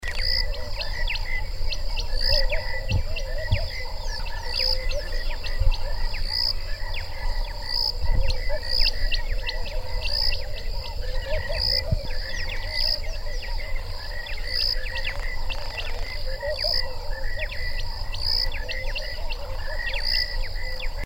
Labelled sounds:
Harlequin Quail (Coturnix delegorguei)
- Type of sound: call
- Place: Kruger Park, Ehlanzeni, Mpumalanga, South Africa
- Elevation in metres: 360
- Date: 2017-03-05 06:30
- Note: Quail giving typical 'whit whit' call from the grassland. Monotonous larks dominate the recording